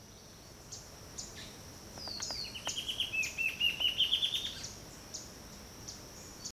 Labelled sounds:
Dusky Antbird (Cercomacroides tyrannina)
- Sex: female
- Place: Catacamas, Olancho, Honduras
- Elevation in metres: 420
- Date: 2012-11-27 12:30